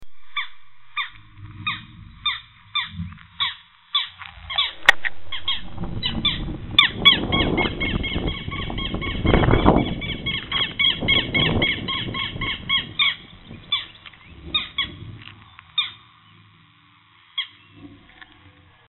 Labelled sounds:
Southern Lapwing (Vanellus chilensis)
- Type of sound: call
- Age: adult
- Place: Taratara, Venezuela
- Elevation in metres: 40
- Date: 2020-05-10 09:00
- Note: Grabado en el pueblo de Taratara